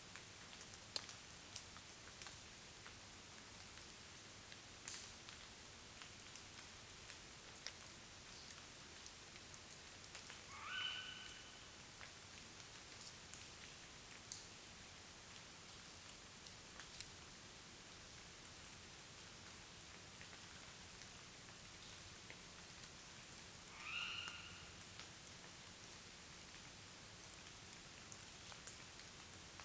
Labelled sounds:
Tawny Owl (Strix aluco)